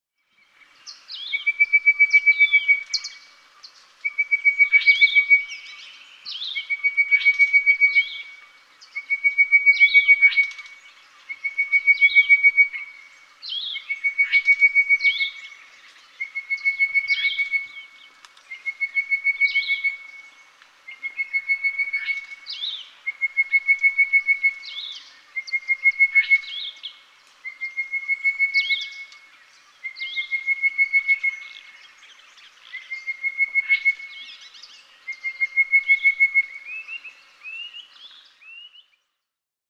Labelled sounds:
Orange-breasted Bushshrike (Chlorophoneus sulfureopectus)
- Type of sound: song
- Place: Mutinondo Wilderness area, Northern Province, Zambia
- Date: 2016-09-13 07:30